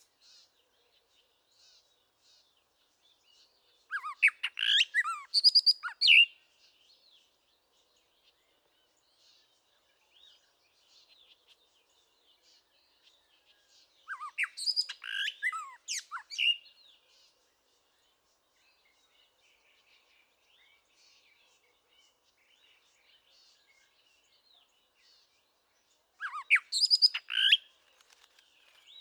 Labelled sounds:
Blue Mockingbird (Melanotis caerulescens)